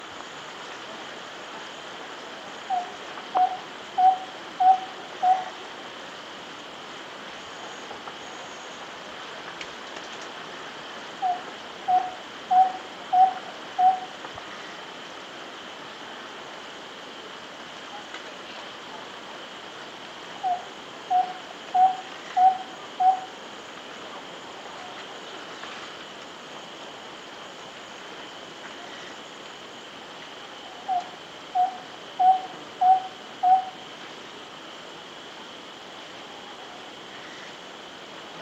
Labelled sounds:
White-lored Antpitta (Hylopezus fulviventris)
- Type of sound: song
- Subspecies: fulviventris
- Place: Cuyabeno National Park, Scumbios, Ecuador
- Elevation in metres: 220
- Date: 2013-05-03 14:00
- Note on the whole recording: In varzea forest along rio Cuyabeno. The bird was in dense cane vegetation with some bushes. Didn't come in to playback of this call (or at least I didn't see it)